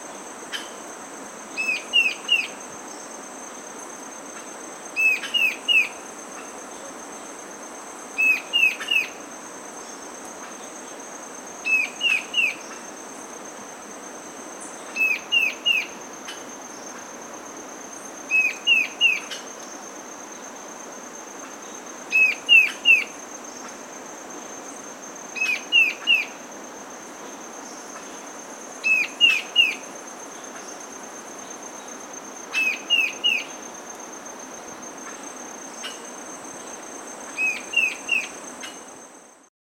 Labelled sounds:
Peruvian Warbling Antbird (Hypocnemis peruviana)
- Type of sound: call